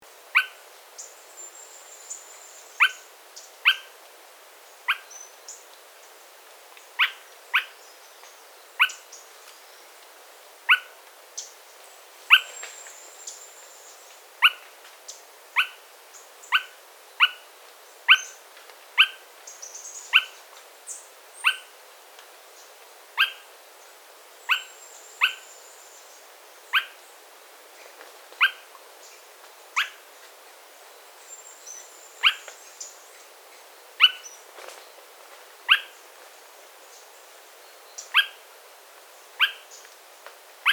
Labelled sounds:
Blackish Tapaculo (Scytalopus latrans)
- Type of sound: call
- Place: Reserva Bosque Hanne, Utuana, Loja, Ecuador
- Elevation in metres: 2400
- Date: 2007-12-18 09:20